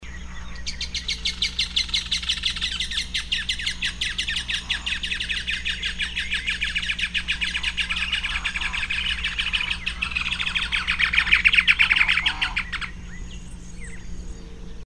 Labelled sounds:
Grey-crested Cacholote (Pseudoseisura unirufa)
- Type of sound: duet, song
- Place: Fazenda Santa Tereza, Rio Pixaim, Mato Grosso, Brazil
- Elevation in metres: 110
- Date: 2000-09-19 06:26
- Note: Pasture with scattered trees